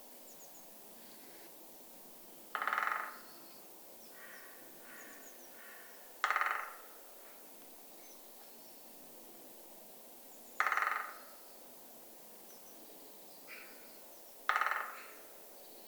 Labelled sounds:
Great Spotted Woodpecker (Dendrocopos major)
- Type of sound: drumming